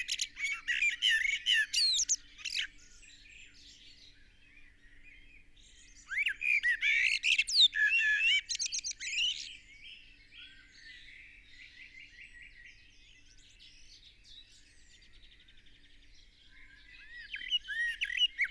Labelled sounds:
Common Blackbird (Turdus merula)
- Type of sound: song